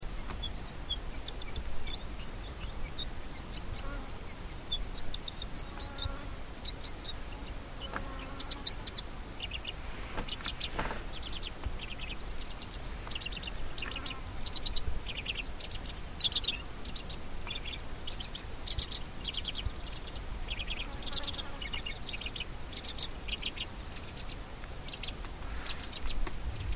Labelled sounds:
Melodious Lark (Mirafra cheniana)
- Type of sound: song
- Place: Cradock, Stormberg District, Eastern Cape, South Africa
- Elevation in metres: 1300
- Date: 2016-02-28 15:30